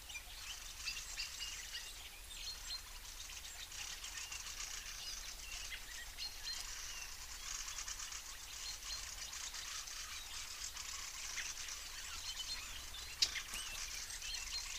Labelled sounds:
Mistle Thrush (Turdus viscivorus)